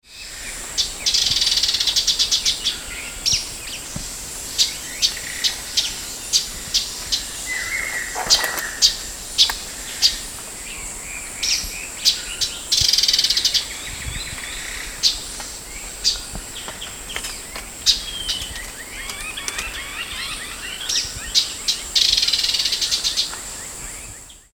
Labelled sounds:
Collared Gnatwren (Microbates collaris)
- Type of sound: Call
- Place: Peru ExplorNapo and ACTS, Loreto, Peru
- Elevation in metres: 100
- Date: 2011-08-11 10:26